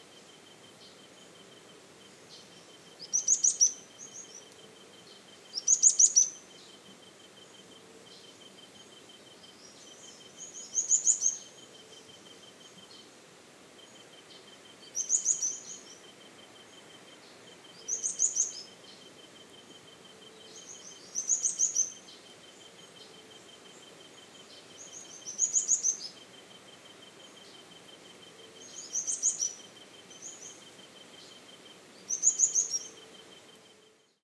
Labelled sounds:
Streaked Xenops (Xenops rutilans)
- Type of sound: song